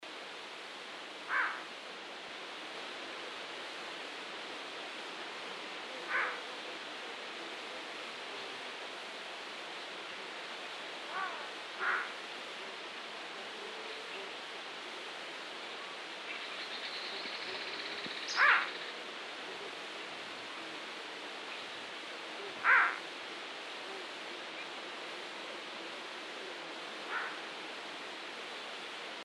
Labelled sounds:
Barred Antshrike (Thamnophilus doliatus)
- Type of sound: call
- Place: Rio Araguaia, Parque Estadual do Cantão, Pium, Tocantins, Brazil
- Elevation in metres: 160
- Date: 1999-08-29 9:30